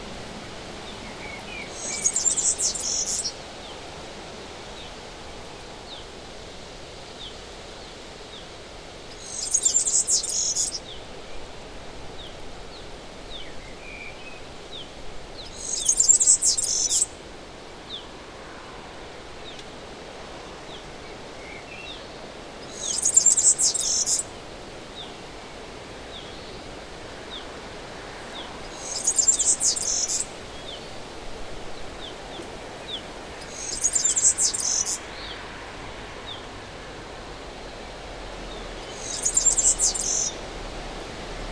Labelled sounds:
European Serin (Serinus serinus)
- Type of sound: song
- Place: Amari, Crete, Greece
- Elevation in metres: 170
- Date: 2016-04-26 11:00
- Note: SNR 27dB(ISO/ITU)